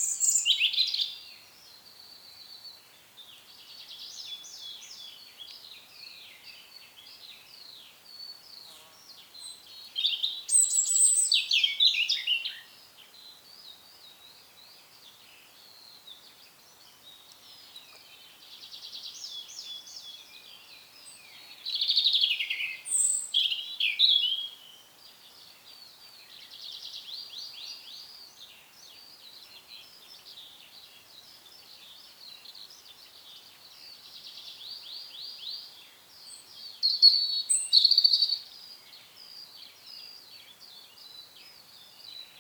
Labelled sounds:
European Robin (Erithacus rubecula)
- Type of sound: song